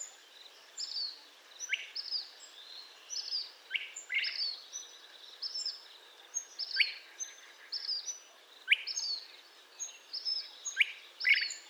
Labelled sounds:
Brown-crested Flycatcher (Myiarchus tyrannulus)